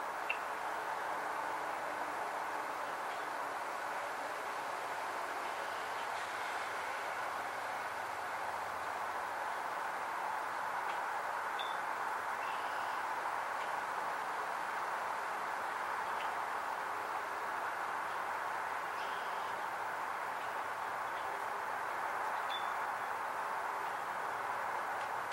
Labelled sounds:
Red-winged Blackbird (Agelaius phoeniceus)